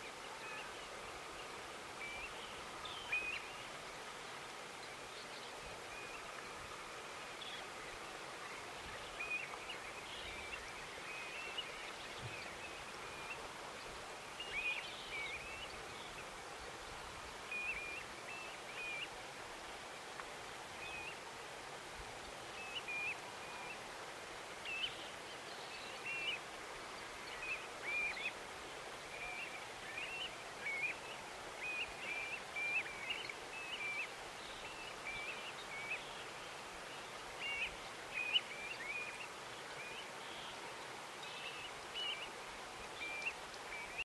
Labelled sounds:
Common Ringed Plover (Charadrius hiaticula)